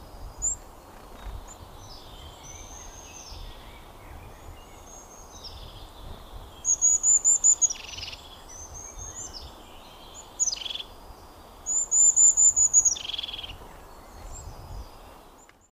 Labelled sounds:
European Crested Tit (Lophophanes cristatus)